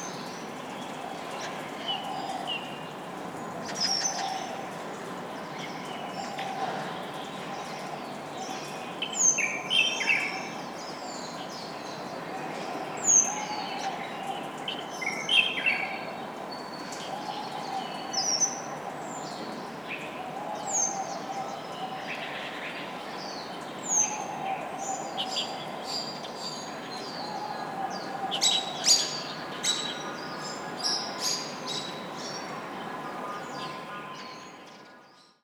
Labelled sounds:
Chinese Blackbird (Turdus mandarinus)